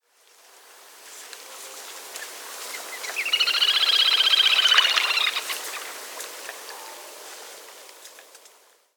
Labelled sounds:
Little Grebe (Tachybaptus ruficollis)
- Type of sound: song
- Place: Lido Campanello - Lido Ronchi, Verona, Veneto, Italy
- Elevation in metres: 70
- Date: 2012-02-19 06:30